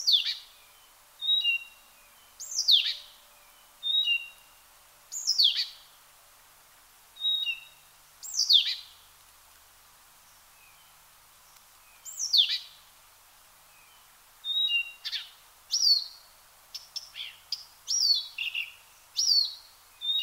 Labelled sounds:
Blyth's Reed Warbler (Acrocephalus dumetorum)